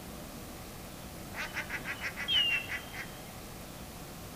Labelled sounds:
Common Shelduck (Tadorna tadorna)
- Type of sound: call, flight call, nocturnal flight call
- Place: Rochefort, Charente-Maritime, Nouvelle-Aquitaine, France
- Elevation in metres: 10
- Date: 2024-02-01 03:50
- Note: golden plover flight call at the same time